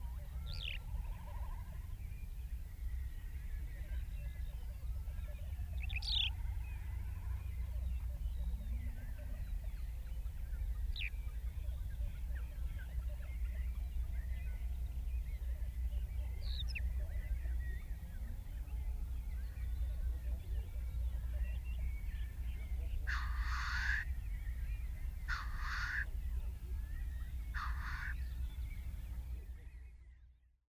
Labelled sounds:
Black Grouse (Lyrurus tetrix)